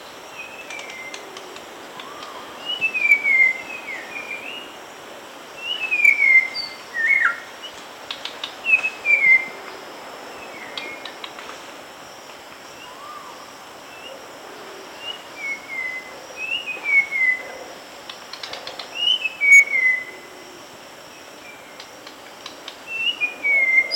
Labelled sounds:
White-vented Shama (Copsychus niger)
- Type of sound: song
- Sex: male
- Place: Palawan; St. Paul's Park, Philippines
- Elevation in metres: 50
- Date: 1985-04-04 17:20
- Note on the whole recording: Two males in understorey at edge of primary forest above the beach